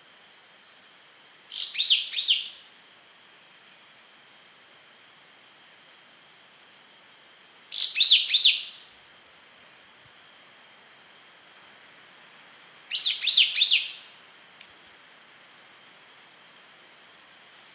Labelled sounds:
Yellow-green Grosbeak (Caryothraustes canadensis)